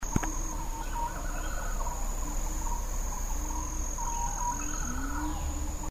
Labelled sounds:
Green Broadbill (Calyptomena viridis)
- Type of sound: call, male calls (close but quiet)
- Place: Fraser's Hill, Pahang, Malaysia
- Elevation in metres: 1100
- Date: 2011-09-10 07:25